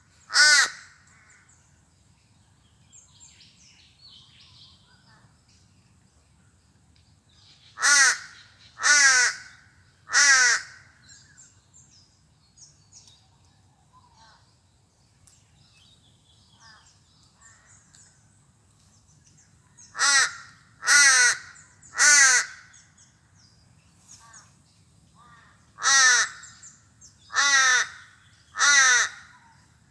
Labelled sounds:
Torresian Crow (Corvus orru)
- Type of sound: call
- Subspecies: cecilae
- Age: adult
- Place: Aspley, Brisbane City, Queensland, Australia
- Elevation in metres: 30
- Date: 2019-11-17 06:19